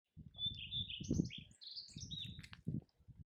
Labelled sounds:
Common Redstart (Phoenicurus phoenicurus)
- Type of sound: song
- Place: Aurano, Provincia del Verbano-Cusio-Ossola, Piemonte, Italy
- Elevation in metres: 1200
- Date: 2017-05-25 13:00